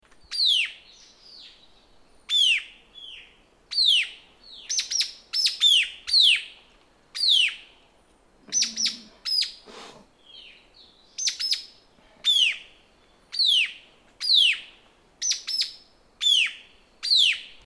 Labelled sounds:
White-capped Tanager (Sericossypha albocristata)
- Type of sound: call
- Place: Paty Trail, Peru
- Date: 2010-09-14